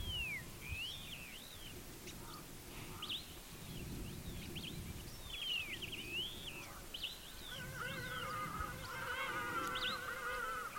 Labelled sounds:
Karoo Long-billed Lark (Certhilauda subcoronata)
- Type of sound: call